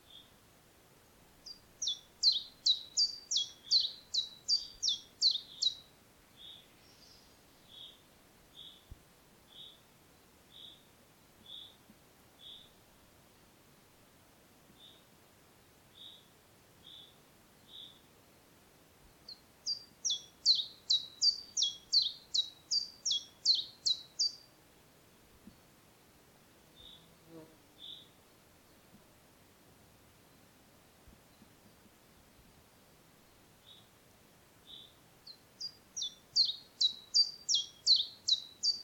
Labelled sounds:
Common Chiffchaff (Phylloscopus collybita)
- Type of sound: song
- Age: adult
- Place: Gmina Stary Sącz (near Przysietnica), Nowy Sącz County, Lesser Poland Voivodeship, Poland
- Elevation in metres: 600
- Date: 2022-04-30 07:00